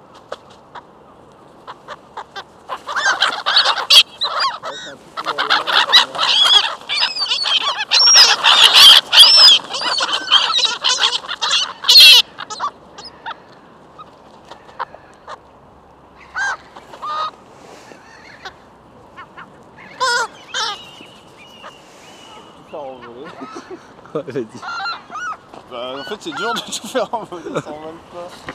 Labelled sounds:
Common Gull (Larus canus)